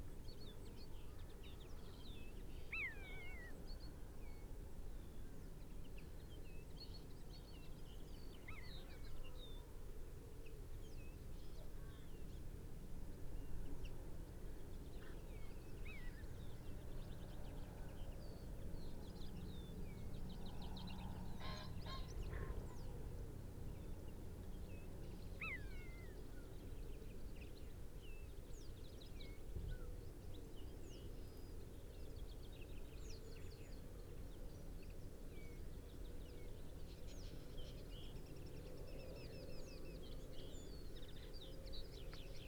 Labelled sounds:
Common Buzzard (Buteo buteo)
- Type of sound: call, flight call
- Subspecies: buteo
- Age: adult
- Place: Ryedale District (near West Lutton), North Yorkshire, England, United Kingdom
- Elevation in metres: 120
- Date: 2022-03-20 08:00
- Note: Buzzard call ... not edited ... background noise ... harassed by a crow